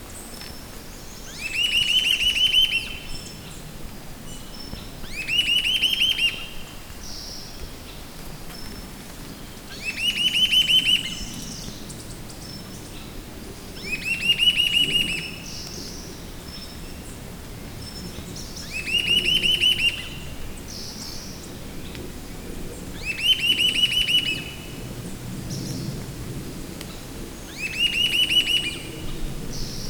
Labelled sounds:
Sibilant Sirystes (Sirystes sibilator)
- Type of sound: song
- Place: Juquitiba, Juquitiba, São Paulo, Brazil
- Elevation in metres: 700
- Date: 2016-09-30 07:00